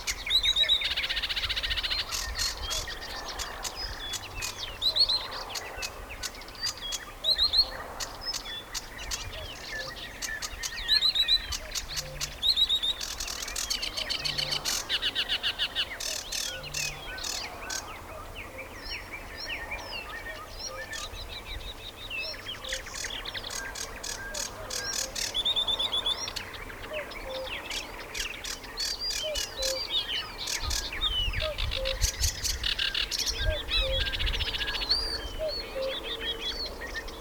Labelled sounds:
Sedge Warbler (Acrocephalus schoenobaenus)
- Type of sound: song